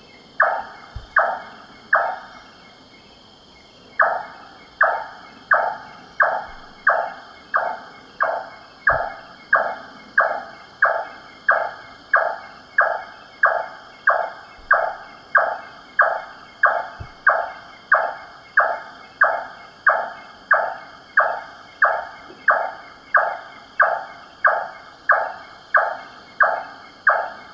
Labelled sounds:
Large-tailed Nightjar (Caprimulgus macrurus)
- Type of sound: song